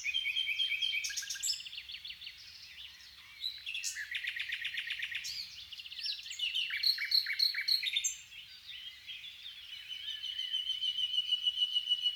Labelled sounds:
Common Nightingale (Luscinia megarhynchos)
- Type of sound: song